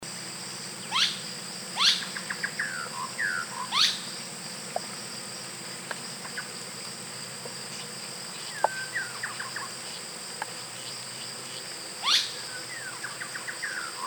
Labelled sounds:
Para Foliage-gleaner (Automolus paraensis)
- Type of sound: alarm call, song
- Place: Parauapebas, Para, Brazil
- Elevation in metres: 440
- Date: 2017-04-03 08:30